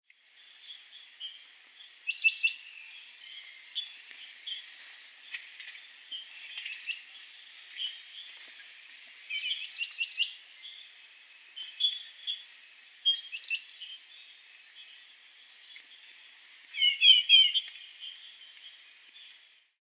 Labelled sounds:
Orange-bellied Euphonia (Euphonia xanthogaster)
- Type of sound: call
- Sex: male
- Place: Reserva Las Tangaras, Mindo, Pichincha, Ecuador
- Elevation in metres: 1400
- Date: 2013-12-14 06:08
- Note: Same male from XC164507 accompanied by a female. Habitat: primary forest